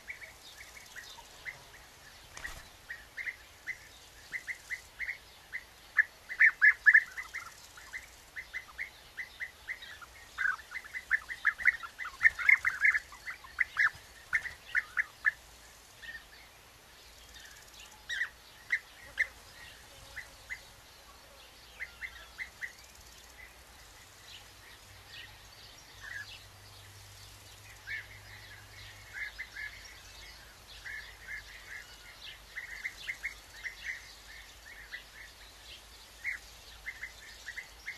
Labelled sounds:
European Bee-eater (Merops apiaster)